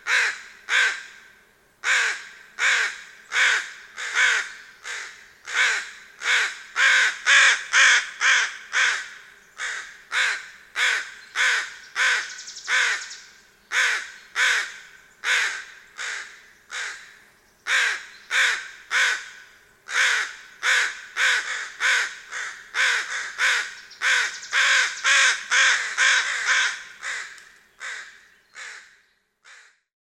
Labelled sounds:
American Crow (Corvus brachyrhynchos)
- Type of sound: call